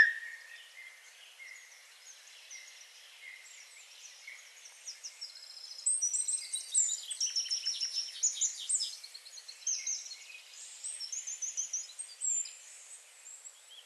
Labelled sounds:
Greater Spotted Eagle (Clanga clanga)
- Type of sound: call